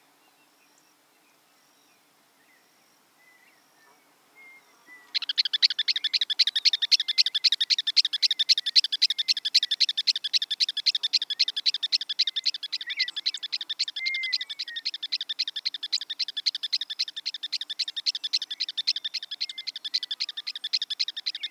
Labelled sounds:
Campo Miner (Geositta poeciloptera)
- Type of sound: song